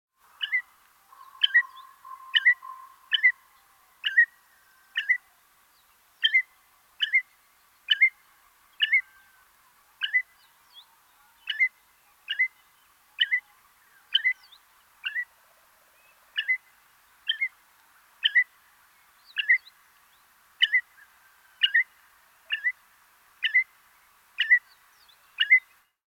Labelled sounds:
Great Grey Shrike (Lanius excubitor)
- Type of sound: song
- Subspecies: excubitor
- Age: adult
- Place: Gmina Kampinos (near Kampinos), warszawski zachodni, mazowieckie, Poland
- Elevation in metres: 90
- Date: 2021-03-05 7:00